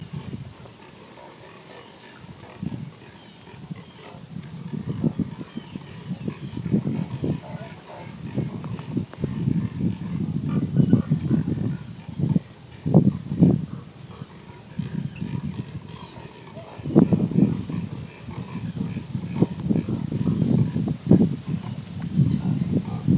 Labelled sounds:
Neotropic Cormorant (Nannopterum brasilianum)
- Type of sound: call
- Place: Houston Audubon Society Smith Oaks Bird Sanctuary, High Island, Galveston County, Texas, United States
- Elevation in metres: 0
- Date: 2016-09-15 08:00
- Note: Birds calling from within a colony. Amplified (10.9dB)